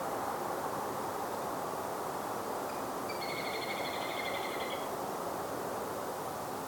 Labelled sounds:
Little Grebe (Tachybaptus ruficollis)
- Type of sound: nocturnal flight call
- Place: Great Britain (near Shirley), West Midlands, England, United Kingdom
- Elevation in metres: 130
- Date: 2021-04-15 00:00
- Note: Territorial trill of Little Grebe recorded over a suburban garden a mile from local breeding ponds. Gain +9db: High Pass Filter 1500hz 6db roll off to combat increased motorway noise from light easterly winds